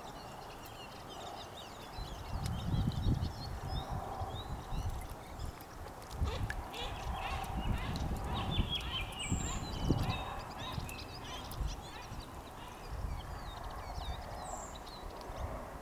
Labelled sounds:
Eurasian Teal (Anas crecca)
- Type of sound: call